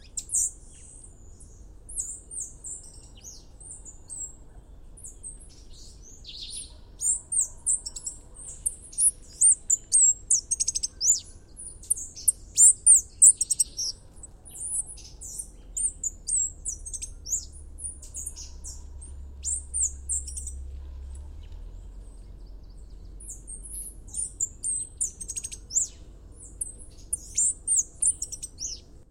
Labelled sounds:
Green-striped Brushfinch (Arremon virenticeps)
- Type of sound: song